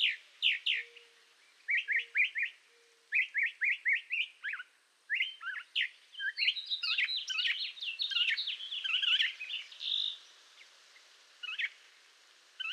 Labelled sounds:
Northern Mockingbird (Mimus polyglottos)
- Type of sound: song